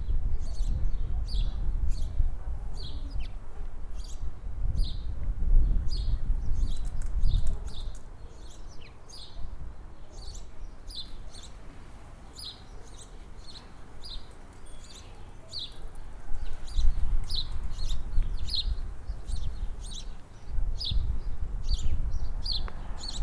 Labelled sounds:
House Sparrow (Passer domesticus)
- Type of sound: song